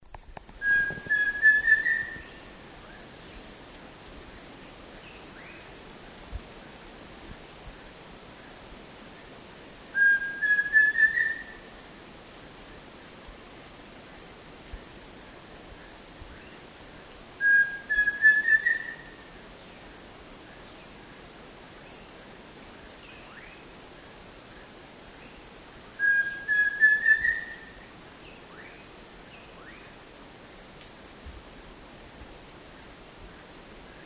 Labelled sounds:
Pheasant Cuckoo (Dromococcyx phasianellus)
- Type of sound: song
- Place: Reserva El Jaguar, Jinotega, Nicaragua
- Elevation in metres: 1300
- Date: 2014-02-21 12:00
- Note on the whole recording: Recording not modified. Cloud forest El Jaguar. Bird singing at 10 m from the ground